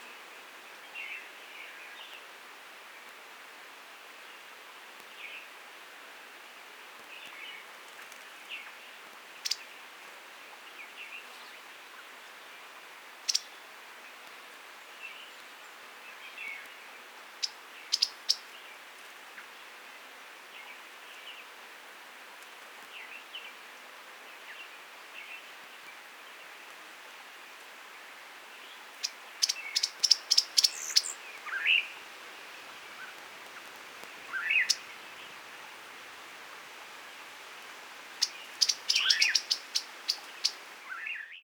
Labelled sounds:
Mauritius Fody (Foudia rubra)
- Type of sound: call